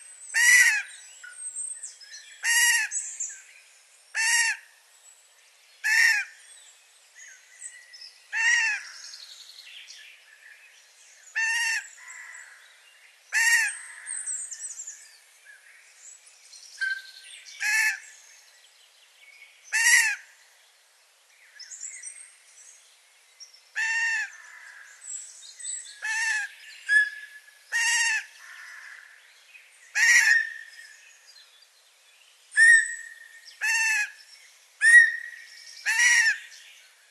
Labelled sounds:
Greater Spotted Eagle (Clanga clanga)
- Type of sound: call